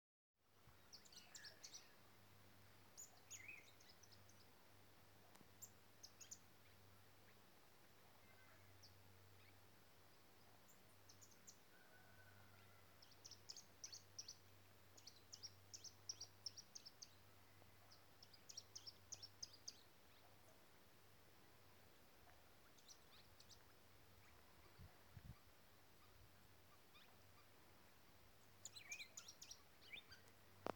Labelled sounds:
White-bellied Tyrannulet (Serpophaga munda)
- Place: Santurce, Argentina, San Cristóbal, Santa Fe
- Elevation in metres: 70
- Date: 2019-07-06 10:30